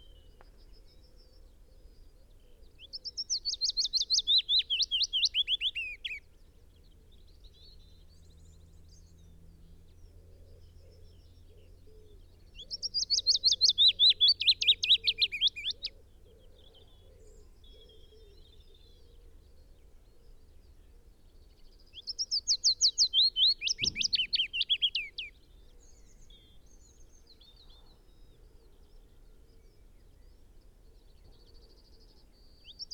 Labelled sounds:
Willow Warbler (Phylloscopus trochilus)
- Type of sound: song